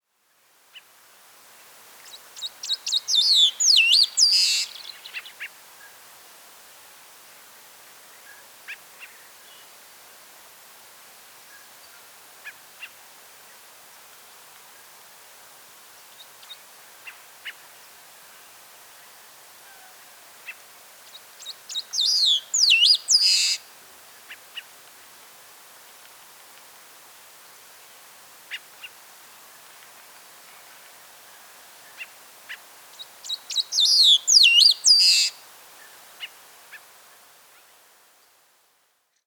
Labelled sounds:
Long-tailed Meadowlark (Leistes loyca)
- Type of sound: call
- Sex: male
- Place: Tranque El Escorial, Chile
- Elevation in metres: 600
- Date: 2021-08-22 17:00
- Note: ZOOM0001_Tr1 - Loica Macho.wav